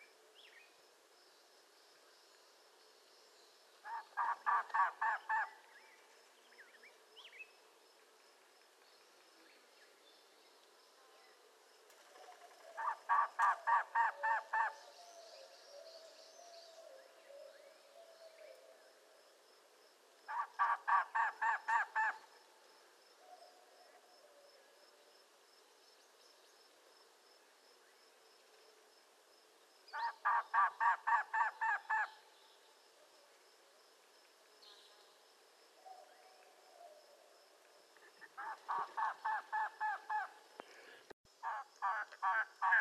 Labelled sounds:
Elegant Trogon (Trogon elegans)
- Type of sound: song